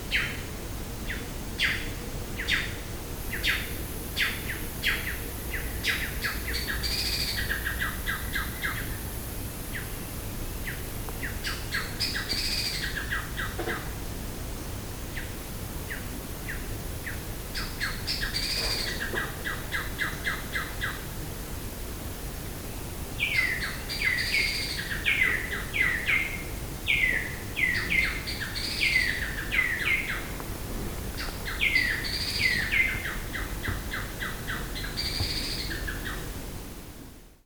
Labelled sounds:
Yellow-lored Bristlebill (Bleda notatus)